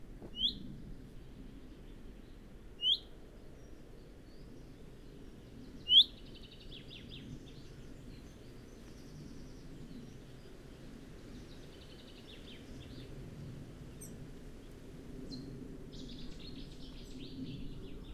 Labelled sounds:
Common Chaffinch (Fringilla coelebs)
- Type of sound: call
- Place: Sedgemoor, Somerset, England, United Kingdom
- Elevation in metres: 0
- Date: 2017-05-12 12:18